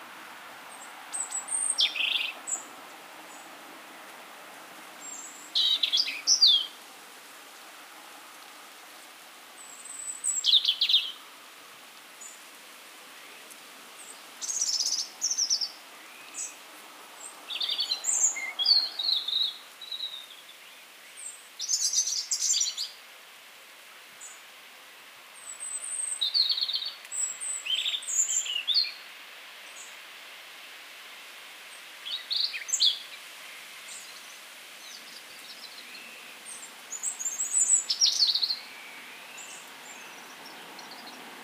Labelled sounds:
European Robin (Erithacus rubecula)
- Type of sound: song
- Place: Aljezur, Aljezur, Faro, Portugal
- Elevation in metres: 10
- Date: 2020-10-12 11:30